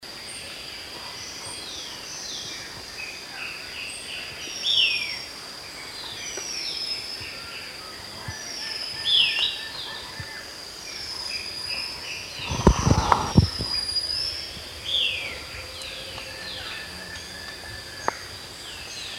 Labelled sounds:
Andean Laniisoma (Laniisoma buckleyi)
- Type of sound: song
- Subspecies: buckleyi
- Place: Napo: Napo Galeras, Ecuador
- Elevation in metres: 1175
- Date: 2005-04-03 06:05
- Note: Id.? Humid primary forest